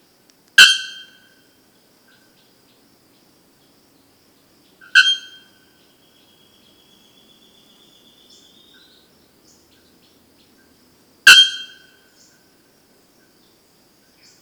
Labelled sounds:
Bare-throated Bellbird (Procnias nudicollis)